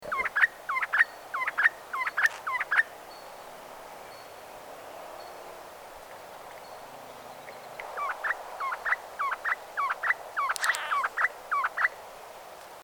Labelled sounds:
Spotted Wren (Campylorhynchus gularis)
- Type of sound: call, subsong
- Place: lower NE slope Volcan de Fuego, Jalisco, Mexico
- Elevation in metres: 1800
- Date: 2015-04-06 16:08